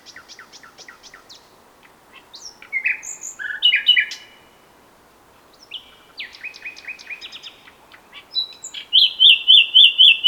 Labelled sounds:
Common Nightingale (Luscinia megarhynchos)
- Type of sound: song